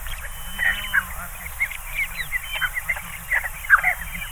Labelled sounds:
Chestnut-bellied Sandgrouse (Pterocles exustus)
- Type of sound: flight call
- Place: Desert National Park, Thar Desert, near Jaisalmer, Rajasthan, India
- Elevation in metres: 170
- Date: 2016-01-14 17:30